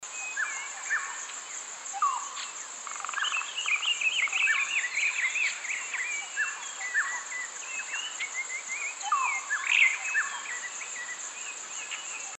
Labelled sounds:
Brown-crowned Tchagra (Tchagra australis)
- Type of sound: song
- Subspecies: minor
- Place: Arabuko-Sokoke Forest, Kenya
- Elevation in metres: 60
- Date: 2018-12-05 07:35
- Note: Song starts at 2.8s